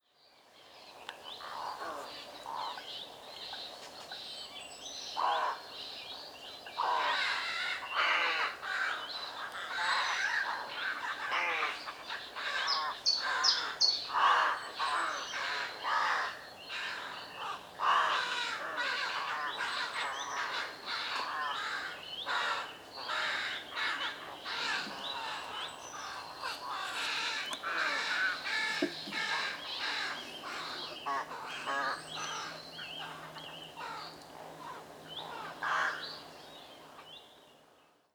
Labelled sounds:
Rook (Corvus frugilegus)
- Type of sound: call
- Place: Arrondissement d'Abbeville (near Saint-Valery-sur-Somme), Somme, Hauts-de-France, France
- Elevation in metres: 10
- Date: 2017-04-20 20:19
- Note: Tascam DR05 - Wildtronic parabole